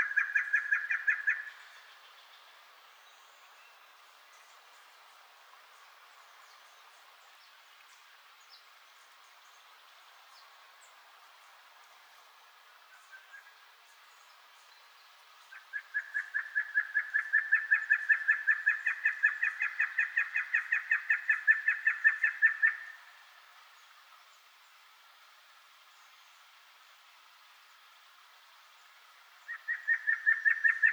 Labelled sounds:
Mountain Quail (Oreortyx pictus)